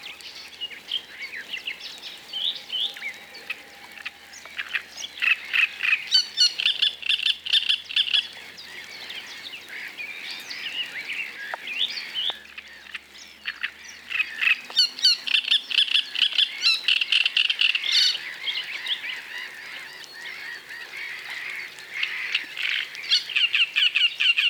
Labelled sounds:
Great Reed Warbler (Acrocephalus arundinaceus)
- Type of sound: song